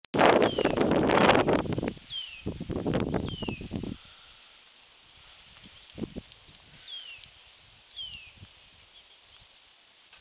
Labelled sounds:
Eurasian Nuthatch (Sitta europaea)
- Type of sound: call
- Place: Bratislava, Bratislava IV, Bratislava Region, Slovakia
- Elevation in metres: 140
- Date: 2022-01-07 12:00